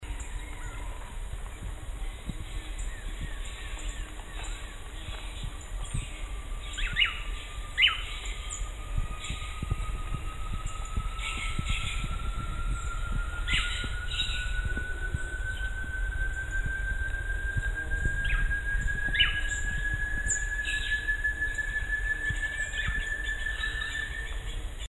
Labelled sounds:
Cryptic Antthrush (Chamaeza meruloides)
- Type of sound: song
- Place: Brazil Sao Jose dos Campos, state of Sao Paulo, Brazil
- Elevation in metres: 700
- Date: 2013-02-17 07:00